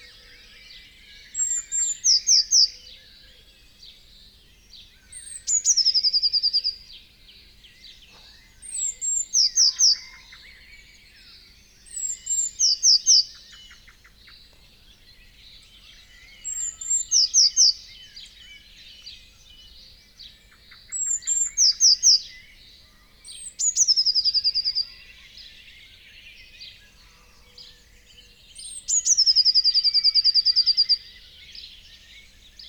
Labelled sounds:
Eurasian Blue Tit (Cyanistes caeruleus)
- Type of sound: song